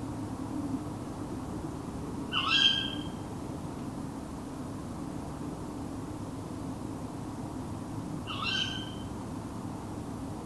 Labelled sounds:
Tawny Owl (Strix aluco)
- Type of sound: call